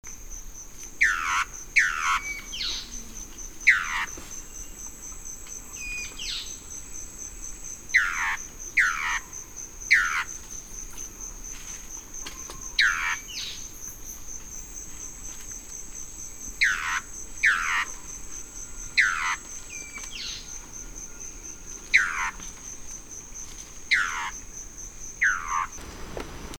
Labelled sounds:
Coraya Wren (Pheugopedius coraya)
- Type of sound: call
- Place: Serra dos Carajás. Road to Salobo, Brazil
- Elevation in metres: 700
- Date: 2002-02-03 15:31